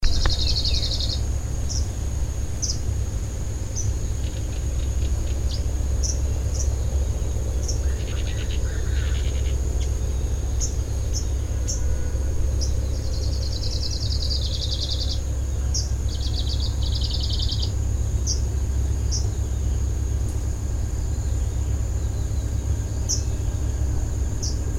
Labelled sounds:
Arctic Warbler (Phylloscopus borealis)
- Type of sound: call, song
- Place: Hanoi, Vietnam
- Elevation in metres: 20
- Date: 2015-04-27 11:30
- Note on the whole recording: several passage migrants